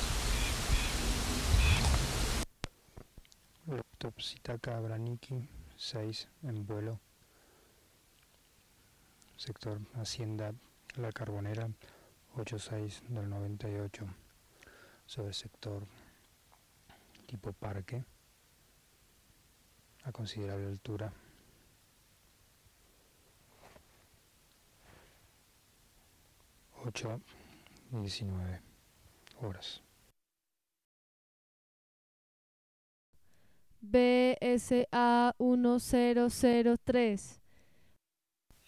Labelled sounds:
Golden-plumed Parakeet (Leptosittaca branickii)
- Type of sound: call